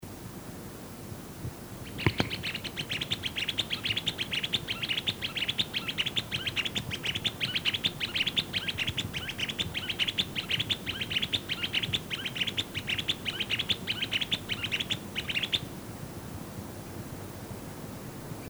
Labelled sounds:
Greater Wagtail-Tyrant (Stigmatura budytoides)
- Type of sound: duet, song
- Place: Cochabamba: 10 km SW Aiquile, Bolivia
- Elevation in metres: 2350
- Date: 1987-04-19
- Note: Ref. tape 4B 225-231